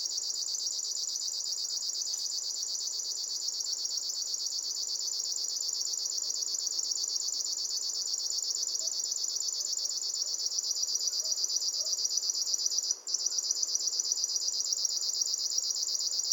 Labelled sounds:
River Warbler (Locustella fluviatilis)
- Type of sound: song